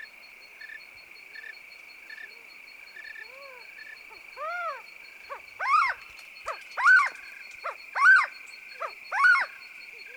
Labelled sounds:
Elegant Quail (Callipepla douglasii)
- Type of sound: song